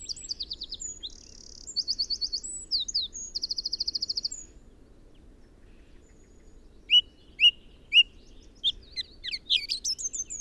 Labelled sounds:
Song Thrush (Turdus philomelos)
- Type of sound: song